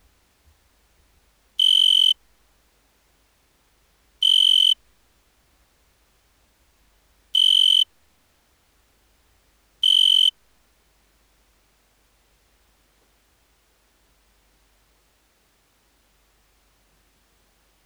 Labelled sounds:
Tree Cricket (Oecanthus pellucens)
- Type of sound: calling song